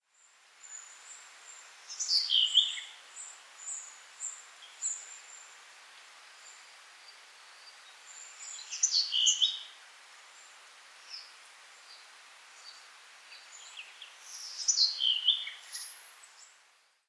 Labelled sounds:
Brown Thornbill (Acanthiza pusilla)
- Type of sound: song
- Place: Mount Kuring-gai, New South Wales, Australia
- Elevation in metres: 70
- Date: 2013-07-02 11:00
- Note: Intervals between vocalisations slightly shortened. A scrubwren, thornbill or Eastern Spinebill in the background. Recording modified: high-pass filtering, noise removal